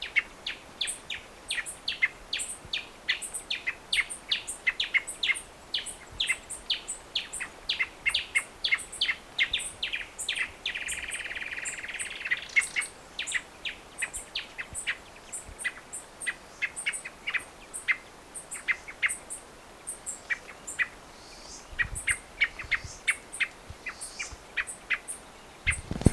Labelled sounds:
Common Bush Tanager (Chlorospingus flavopectus)
- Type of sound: call